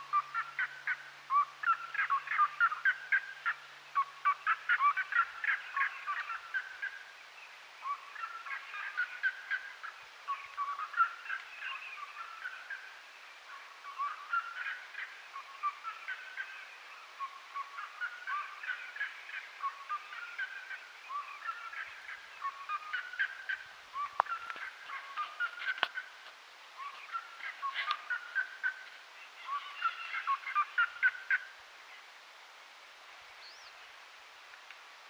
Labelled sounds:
Black-legged Seriema (Chunga burmeisteri)
- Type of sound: song